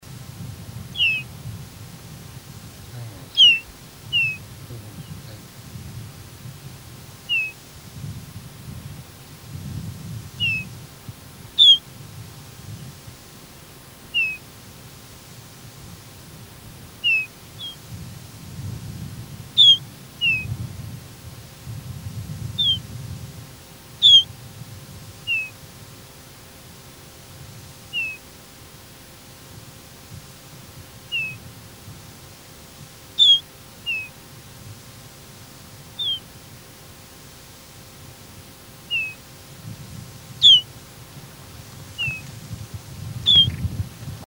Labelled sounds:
Lapland Longspur (Calcarius lapponicus)
- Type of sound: call, contact calls of pair
- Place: Finland Ounastunturi, Finland
- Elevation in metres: 600
- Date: 1982-07-08